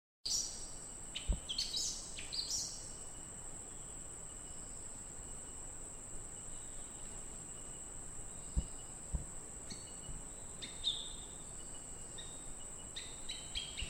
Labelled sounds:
Giant Sunbird (Dreptes thomensis)
- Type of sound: song
- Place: Monte Carmo, Sao Tome
- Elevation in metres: 130
- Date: 2013-04-29 15:30